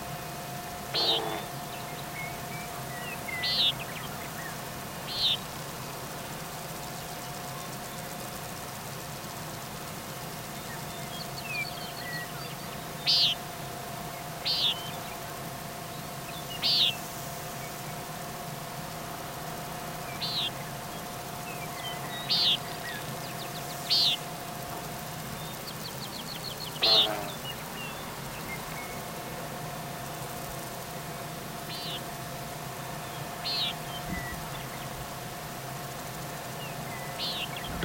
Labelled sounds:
Common Nighthawk (Chordeiles minor)